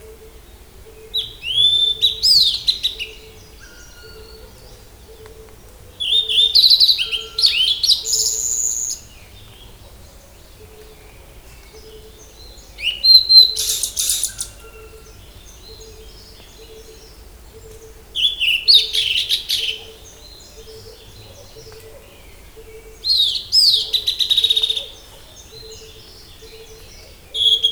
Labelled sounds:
Blue-and-white Flycatcher (Cyanoptila cyanomelana)
- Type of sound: song